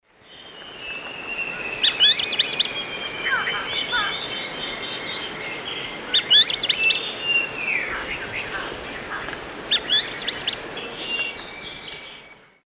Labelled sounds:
Black-bellied Whistling Duck (Dendrocygna autumnalis)
- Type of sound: flight song
- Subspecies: autumnalis
- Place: Loja: Lalamor, Ecuador
- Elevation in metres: 150